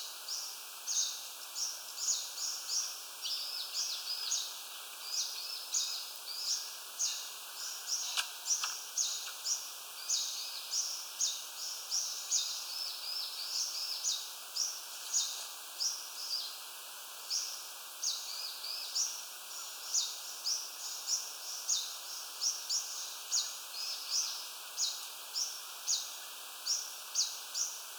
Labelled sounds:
White-tailed Crested Flycatcher (Elminia albonotata)
- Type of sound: call